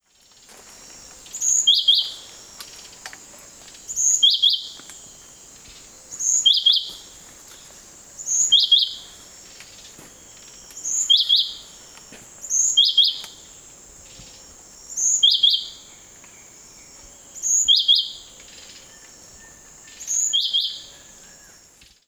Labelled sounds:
White-breasted Wood Wren (Henicorhina leucosticta)
- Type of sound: song
- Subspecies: leucosticta
- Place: Fredberg proper approach trail, Sipaliwini, Suriname
- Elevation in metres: 130
- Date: 2023-02-27 11:00